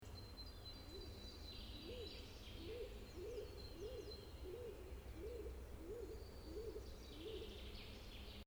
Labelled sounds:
Stock Dove (Columba oenas)
- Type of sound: song
- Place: Naturpark Stromberg-Heuchelberg, Baden-Württemberg, Germany
- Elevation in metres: 300
- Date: 2014-02-17 10:00